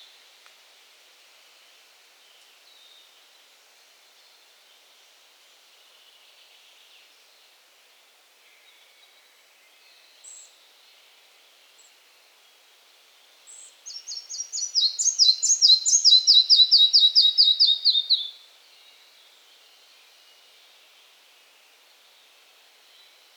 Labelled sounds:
Red-breasted Flycatcher (Ficedula parva)
- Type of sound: song